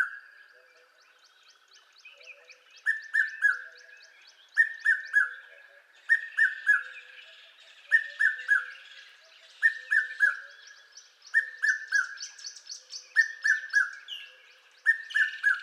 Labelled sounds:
Red-chested Cuckoo (Cuculus solitarius)
- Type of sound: song